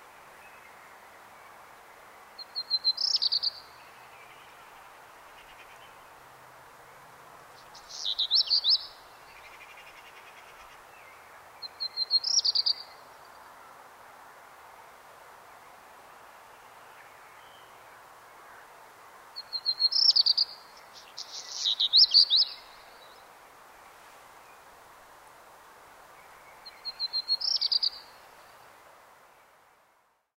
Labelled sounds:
Black Redstart (Phoenicurus ochruros)
- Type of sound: song